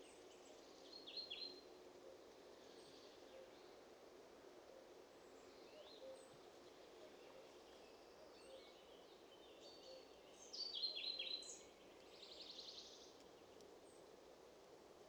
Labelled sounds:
European Pied Flycatcher (Ficedula hypoleuca)
- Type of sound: song